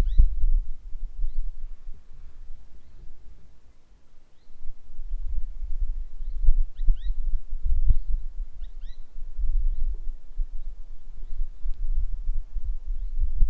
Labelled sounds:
Azara's Spinetail (Synallaxis azarae)